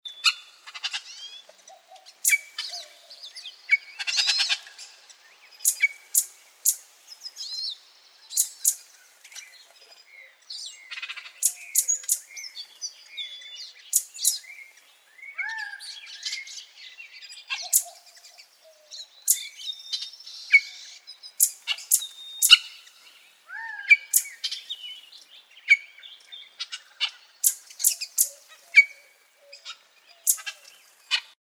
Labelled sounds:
Bullock's Oriole (Icterus bullockii)
- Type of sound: call
- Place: Portal, Arizona, United States
- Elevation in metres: 1400
- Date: 2009-05-23 06:53
- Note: cherk calls by adult male, rattles by female